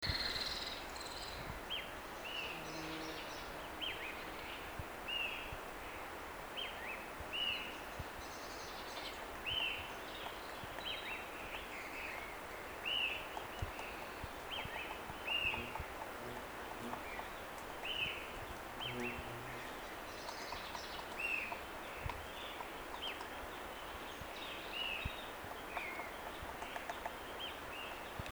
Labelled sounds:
Striped Woodpecker (Veniliornis lignarius)
- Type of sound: call
- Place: Valle del Challhuaco, Nahuel Huapi NP., Argentina
- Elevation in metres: 1250
- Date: 2010-12-06 06:45
- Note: Female. Tapping noises, the bird foraging NOT communicating or drumming